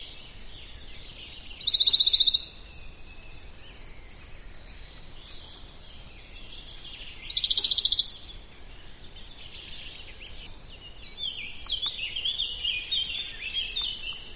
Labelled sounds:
Western Bonelli's Warbler (Phylloscopus bonelli)
- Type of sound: song
- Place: Arrondissement de Poitiers (near Quinçay), Vienne, Nouvelle-Aquitaine, France
- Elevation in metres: 130
- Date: 2021-05-07 11:00